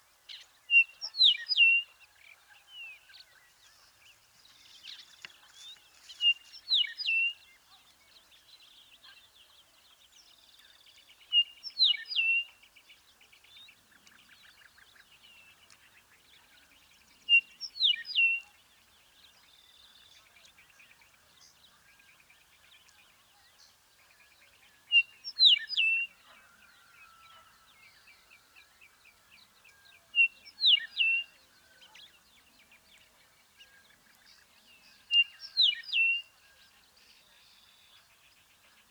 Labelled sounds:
Eastern Meadowlark (Sturnella magna)
- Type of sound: song
- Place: San Pablo Etla, San Pablo Etla, Oaxaca, Mexico
- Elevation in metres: 1700
- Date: 2021-05-04 08:30